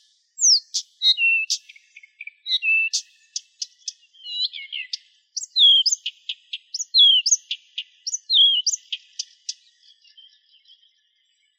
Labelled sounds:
Blyth's Reed Warbler (Acrocephalus dumetorum)
- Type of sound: song